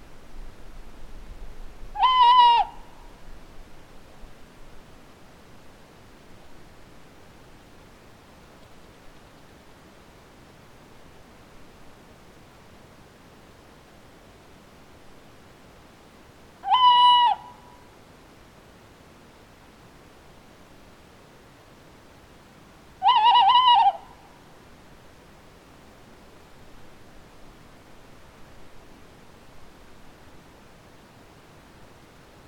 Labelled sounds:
Tawny Owl (Strix aluco)